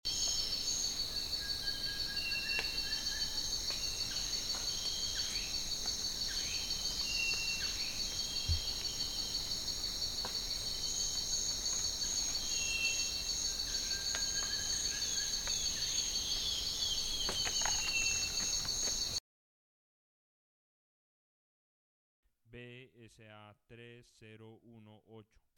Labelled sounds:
Wing-barred Piprites (Piprites chloris)